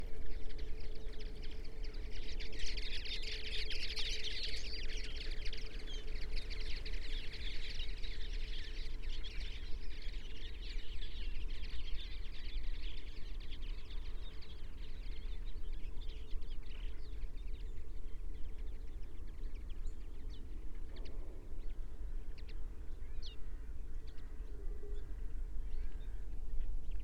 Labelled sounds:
Common Linnet (Linaria cannabina)
- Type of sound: flight call
- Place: Ryedale District (near Helperthorpe), North Yorkshire, England, United Kingdom
- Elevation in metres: 90
- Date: 2016-11-23 08:09